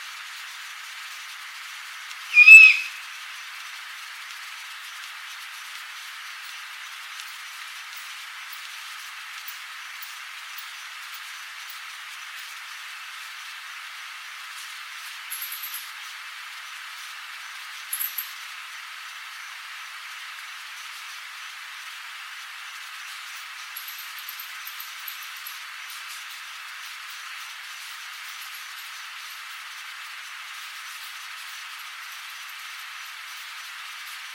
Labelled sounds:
Great Horned Owl (Bubo virginianus)
- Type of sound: call
- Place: Mineral Wash, Bill Williams River National Wildlife Refuge, La Paz County, Arizona, United States
- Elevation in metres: 170
- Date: 2015-08-03 05:00
- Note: High-pitched screeched call once at 0:02. Same individual as XC291158. Amplification, low and high pass filters used in Audacity. Bat species also heard in recording